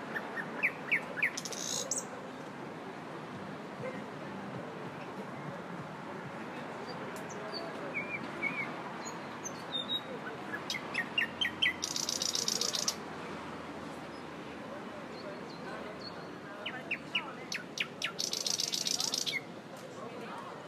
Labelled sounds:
Thrush Nightingale (Luscinia luscinia)
- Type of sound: song